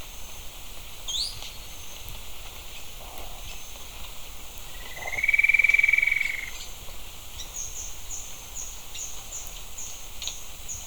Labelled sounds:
Spot-backed Antwren (Herpsilochmus dorsimaculatus)